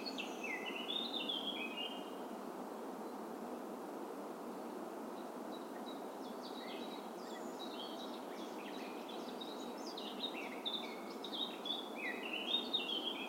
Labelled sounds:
Eurasian Blackcap (Sylvia atricapilla)
- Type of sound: song